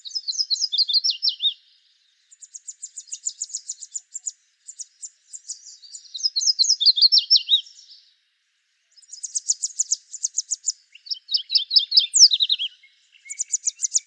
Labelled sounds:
American Yellow Warbler (Setophaga aestiva)